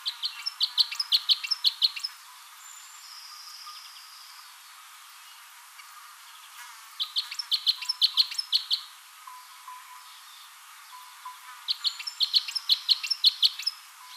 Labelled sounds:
Red Crossbill (Loxia curvirostra)
- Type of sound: song